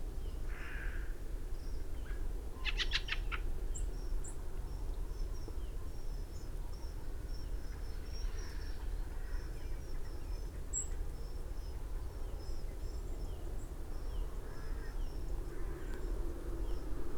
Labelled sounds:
Eurasian Bullfinch (Pyrrhula pyrrhula)
- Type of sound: call